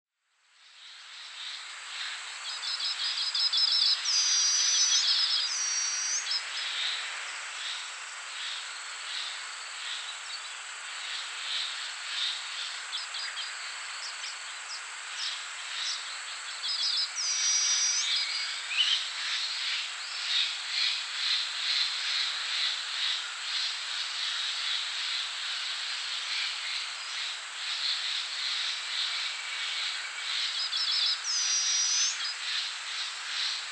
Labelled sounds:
Baya Weaver (Ploceus philippinus)
- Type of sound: song
- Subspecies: infortunatus
- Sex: male
- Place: Aft W'Lands Rd (near Singapore), Singapore
- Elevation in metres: 20
- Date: 2021-03-19 09:00